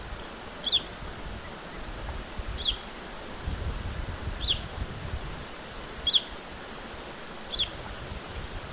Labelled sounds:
Slender-billed Starling (Onychognathus tenuirostris)
- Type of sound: call
- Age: adult
- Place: Bufumbira (near Kanaba), Wilaya ya Kisoro, Mkoa wa Magharibi, Uganda
- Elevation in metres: 2300
- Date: 2005-11-21 14:00
- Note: No modification. Along a trail coming out of Echuya Forest Reserve, but no exact coordinates